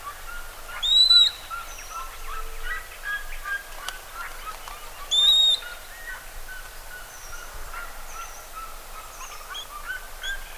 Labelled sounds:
Southern Beardless Tyrannulet (Camptostoma obsoletum)